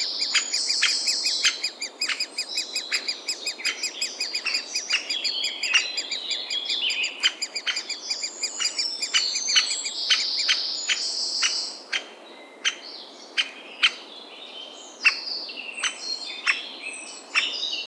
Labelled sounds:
Great Spotted Woodpecker (Dendrocopos major)
- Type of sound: call